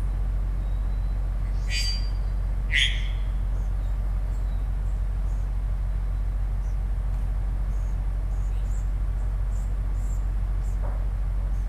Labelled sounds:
Three-wattled Bellbird (Procnias tricarunculatus)
- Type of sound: song